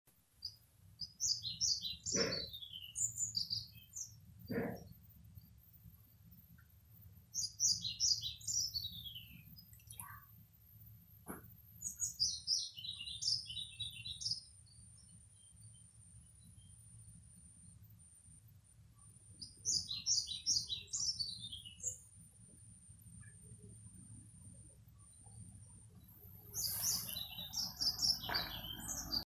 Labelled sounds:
European Pied Flycatcher (Ficedula hypoleuca)
- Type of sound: song
- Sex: male
- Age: adult
- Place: Vriescheloo, Westerwolde, Groningen, Netherlands
- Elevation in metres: 4
- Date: 2022-04-23 09:21